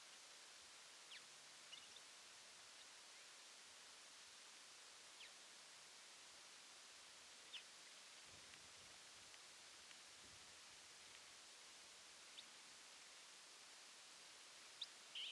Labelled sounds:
Twite (Linaria flavirostris)